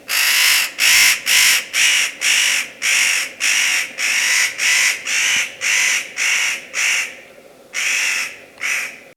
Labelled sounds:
Spotted Nutcracker (Nucifraga caryocatactes)
- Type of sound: call
- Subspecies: caryocatactes
- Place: Elatia, East Macedonia and Thrace, Makedonia Thraki, Greece
- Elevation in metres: 1600
- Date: 2016-10-30 14:00